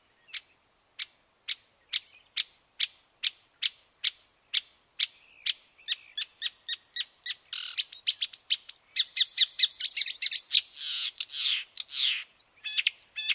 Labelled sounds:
Marsh Warbler (Acrocephalus palustris)